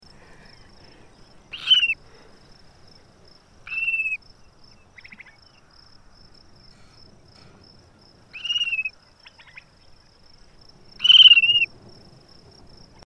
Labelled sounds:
Upland Sandpiper (Bartramia longicauda)
- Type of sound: call
- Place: Lemmon Lake Road, Grand River National Grasslands, Perkins Co., South Dakota, United States
- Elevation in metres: 720
- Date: 2012-06-11 06:00
- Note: calls from a young (~2-3 days old) chick in hand